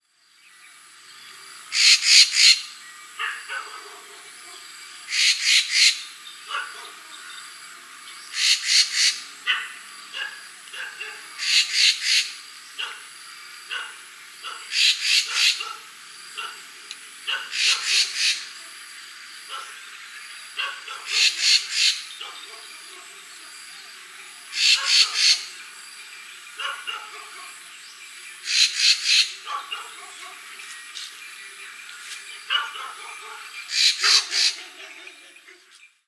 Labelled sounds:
Racket-tailed Treepie (Crypsirina temia)
- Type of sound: call
- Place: Thai Samakkhi Village, Amphoe Wang Nam Khiao, Chang Wat Nakhon Ratchasima, Thailand
- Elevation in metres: 440
- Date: 2020-09-05 15:46